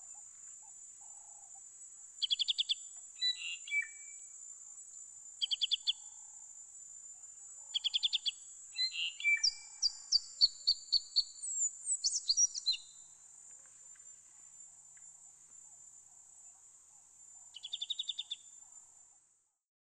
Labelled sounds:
Marico Sunbird (Cinnyris mariquensis)